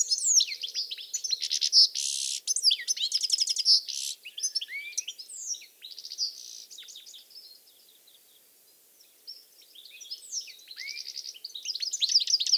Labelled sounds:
European Goldfinch (Carduelis carduelis)
- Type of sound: song